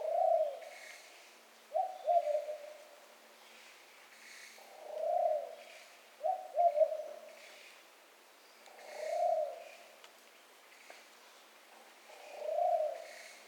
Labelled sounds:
Plumbeous Pigeon (Patagioenas plumbea)